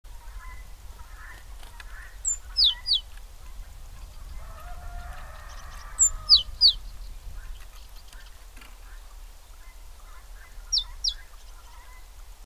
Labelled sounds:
Great Tit (Parus major)
- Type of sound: call
- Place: espartinas, sevilla, andalucía, Spain
- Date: 2017-01-20